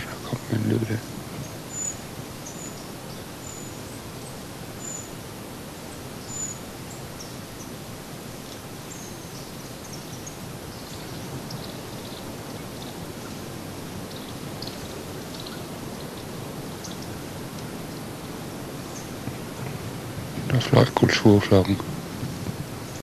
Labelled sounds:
European Robin (Erithacus rubecula)
- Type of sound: call